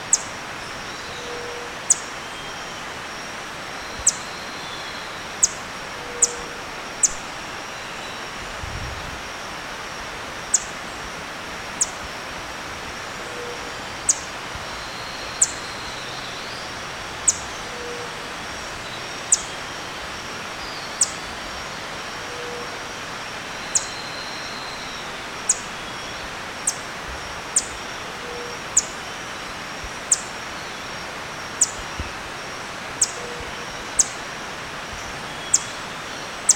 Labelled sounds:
American Redstart (Setophaga ruticilla)
- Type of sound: call